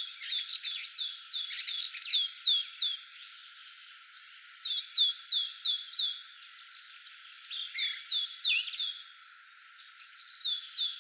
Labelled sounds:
Great Tit (Parus major)